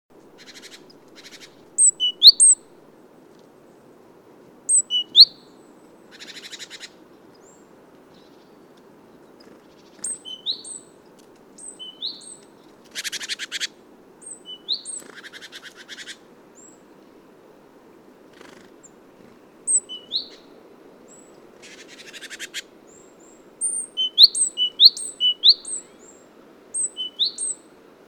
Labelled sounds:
Great Tit (Parus major)
- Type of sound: call
- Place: Tivedens National Park, Västergötland, Sweden
- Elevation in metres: 170
- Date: 2012-04-01 10:37